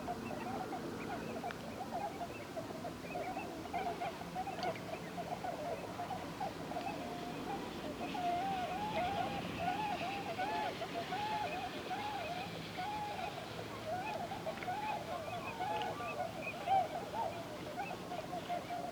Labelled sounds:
Tundra Swan (Cygnus columbianus)
- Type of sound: song